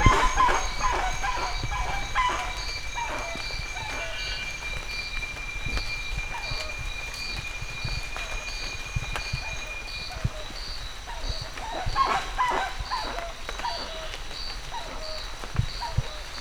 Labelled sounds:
Spix's Guan (Penelope jacquacu)
- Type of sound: call
- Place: Serranía Sadiri, Madidi NP, La Paz, Bolivia
- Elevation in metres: 900
- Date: 2017-11-06 17:00
- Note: For the record; don't like guans. Low-pass filtered at 400 Hz